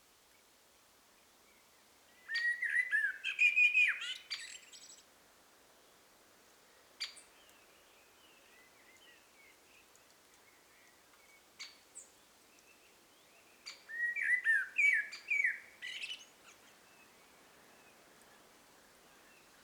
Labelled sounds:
Common Blackbird (Turdus merula)
- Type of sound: song